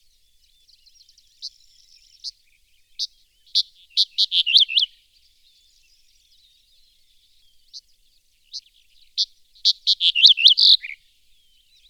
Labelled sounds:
Black-headed Bunting (Emberiza melanocephala)
- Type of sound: song
- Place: Ferrandina (MT), Italy
- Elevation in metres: 160
- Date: 2016-06-02 06:30